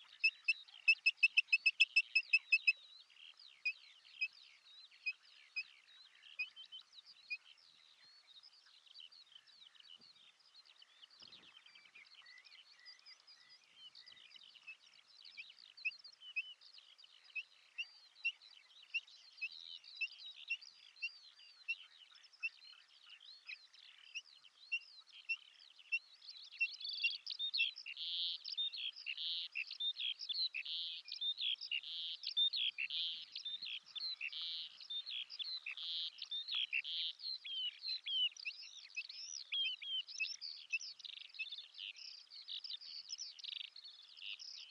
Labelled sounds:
Eurasian Dotterel (Charadrius morinellus)